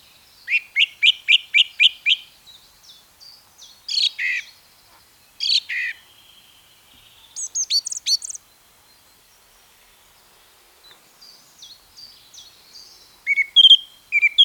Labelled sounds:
Song Thrush (Turdus philomelos)
- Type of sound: song